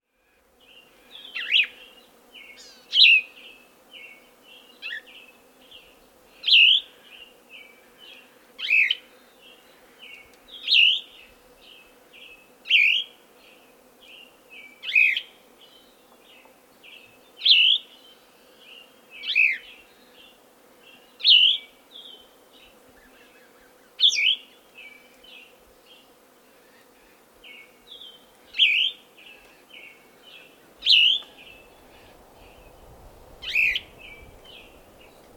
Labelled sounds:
Plumbeous Vireo (Vireo plumbeus)
- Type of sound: song
- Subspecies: plumbeus
- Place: Reef Campground, Carr Canyon, Huachuca Mtns, Cochise County, Arizona, United States
- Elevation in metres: 2200
- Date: 2022-06-05 06:44
- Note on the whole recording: Singing from middle levels of open pine woodland with some scattered junipers